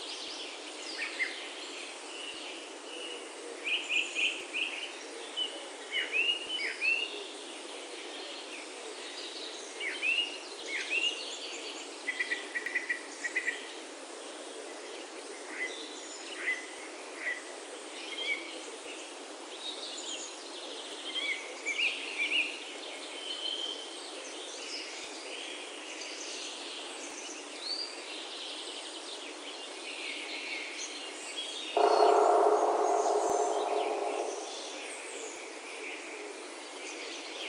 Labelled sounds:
Black Woodpecker (Dryocopus martius)
- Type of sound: drumming